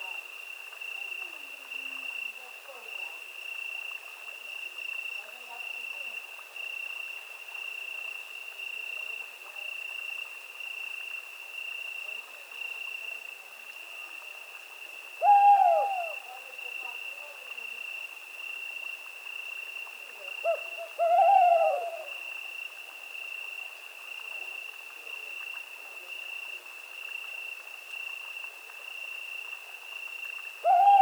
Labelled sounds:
Tawny Owl (Strix aluco)
- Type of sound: call